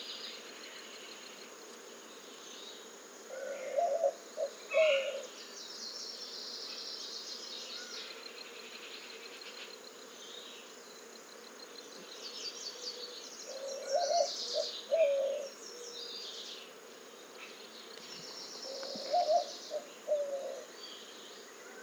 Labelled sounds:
White-winged Dove (Zenaida asiatica)
- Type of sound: song